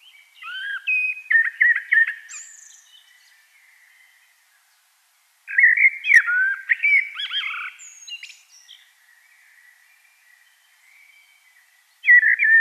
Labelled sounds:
Common Blackbird (Turdus merula)
- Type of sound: song